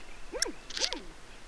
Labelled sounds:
Red-tailed Shrike (Lanius phoenicuroides)
- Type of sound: call
- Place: Shygan, Kazakhstan
- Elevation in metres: 886
- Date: 2011-05-28 20:28
- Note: disturbed by Falco tinnunculus